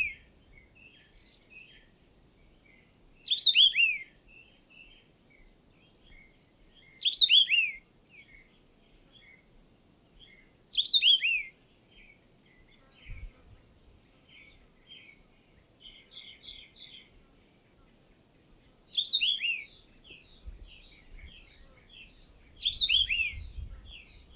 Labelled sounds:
Cuban Vireo (Vireo gundlachii)
- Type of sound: song